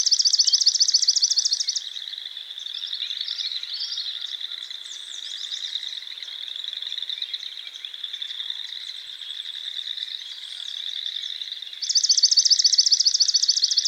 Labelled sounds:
Swamp Sparrow (Melospiza georgiana)
- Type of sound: song